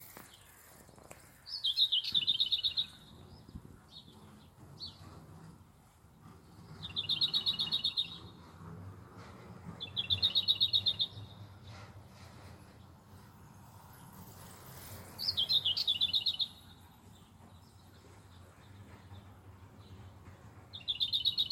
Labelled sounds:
Common Whitethroat (Curruca communis)
- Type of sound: imitation, song, mimicry/imitation
- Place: Braunschweig, Niedersachsen, Germany
- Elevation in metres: 70
- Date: 2020-06-25 06:00